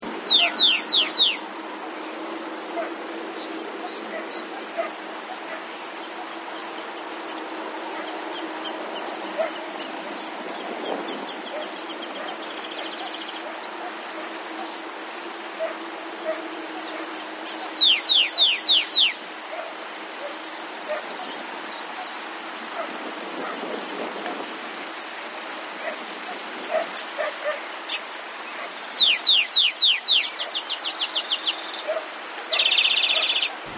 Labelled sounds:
Unicolored Blackbird (Agelasticus cyanopus)
- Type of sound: song
- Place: Near Trinidad, along the road to Santa Cruz, Beni, Bolivia
- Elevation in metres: 125
- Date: 1997-02-19 10:30